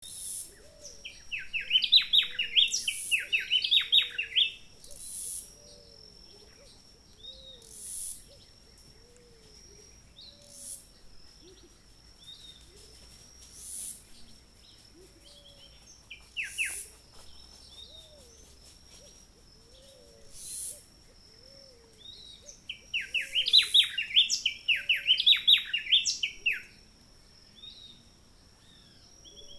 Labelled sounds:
Buff-breasted Wren (Cantorchilus leucotis)
- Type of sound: song
- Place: La Candelaria, vereda El Guira (Tauramena, Casanare), Colombia
- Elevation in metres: 190
- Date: 2015-05-03 05:45